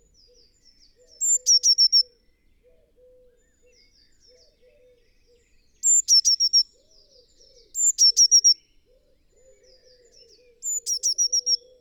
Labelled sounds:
Eurasian Blue Tit (Cyanistes caeruleus)
- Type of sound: song